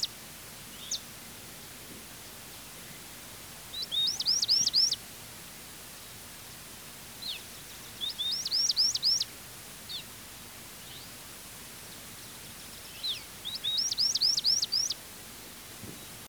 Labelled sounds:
Plumbeous Sierra Finch (Geospizopsis unicolor)
- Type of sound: song